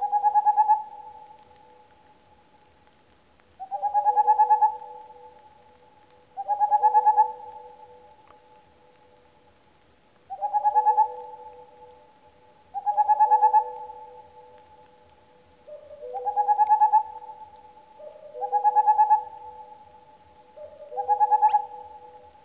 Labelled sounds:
Boreal Owl (Aegolius funereus)
- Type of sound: song